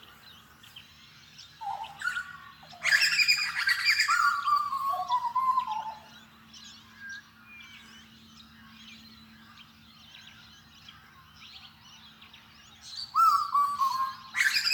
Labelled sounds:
Grey Butcherbird (Cracticus torquatus)
- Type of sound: dawn song
- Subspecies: torquatus
- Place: Aspley, Brisbane City, Queensland, Australia
- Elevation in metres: 30
- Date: 2020-10-18 04:47